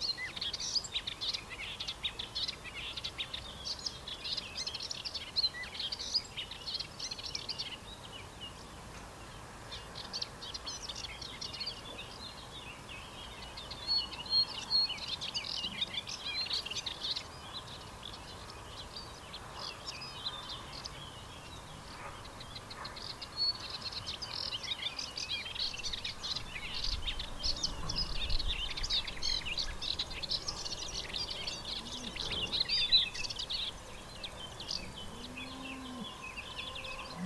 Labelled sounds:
Melodious Warbler (Hippolais polyglotta)
- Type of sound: song